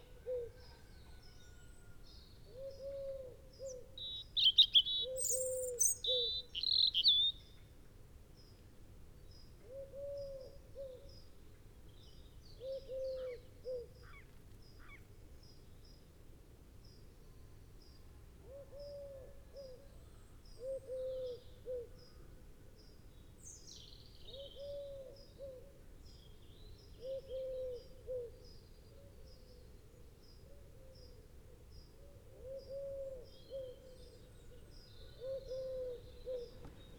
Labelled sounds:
European Robin (Erithacus rubecula)
- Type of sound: song